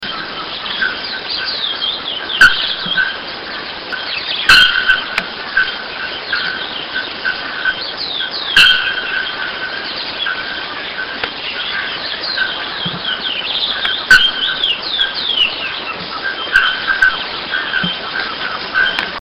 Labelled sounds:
Chestnut-bellied Seed Finch (Sporophila angolensis)
- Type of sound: song
- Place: Parque Nacional da Serra do Itajaí, Santa Catarina, Brazil
- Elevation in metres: 630